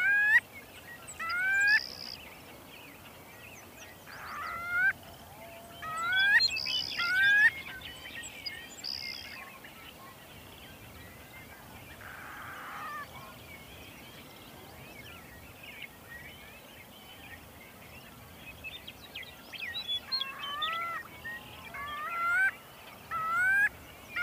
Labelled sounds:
Marbled Godwit (Limosa fedoa)
- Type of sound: call